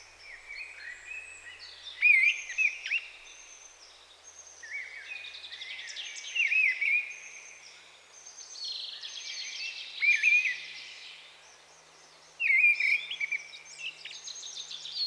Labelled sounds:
Mistle Thrush (Turdus viscivorus)
- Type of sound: song